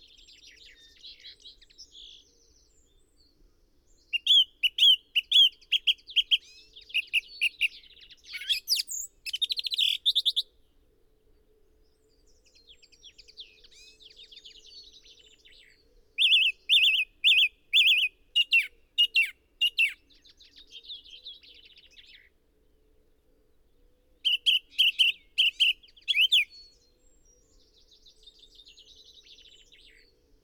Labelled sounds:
Song Thrush (Turdus philomelos)
- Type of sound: song